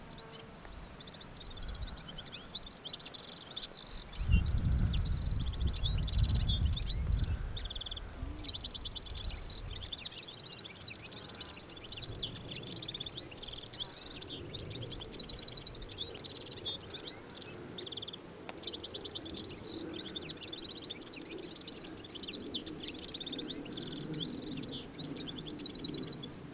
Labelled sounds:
Red-fronted Serin (Serinus pusillus)
- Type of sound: song
- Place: Osmangazi, Bursa, Turkey
- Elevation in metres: 2100
- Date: 2010-06-19 12:40
- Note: Unmodified. Alpine pasture on Uludag